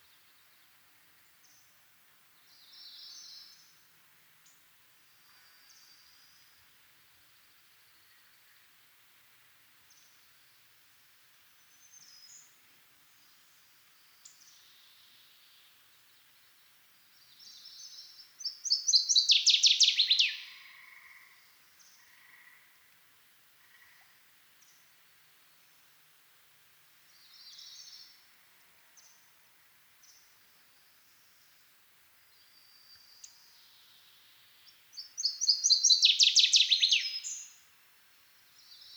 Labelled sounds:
Northern Waterthrush (Parkesia noveboracensis)
- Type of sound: song